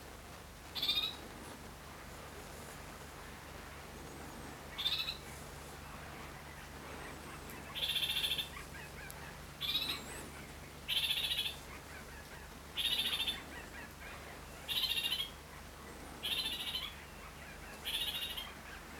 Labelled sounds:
Yellow-crowned Parakeet (Cyanoramphus auriceps)
- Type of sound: song
- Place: Otaki, Marlborough District, Marlborough, New Zealand
- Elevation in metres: 20
- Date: 2015-10-19 09:00
- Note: A singing yellow-crowned parakeet in the bush with some other yellow-crowned parakeets calling to each other